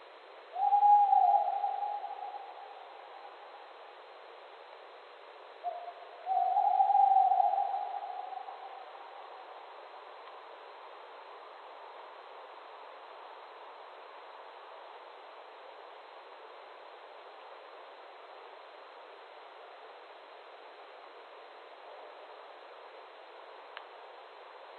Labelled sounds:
Tawny Owl (Strix aluco)
- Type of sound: song